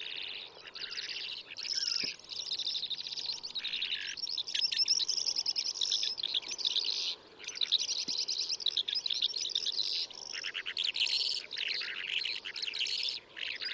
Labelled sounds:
Calandra Lark (Melanocorypha calandra)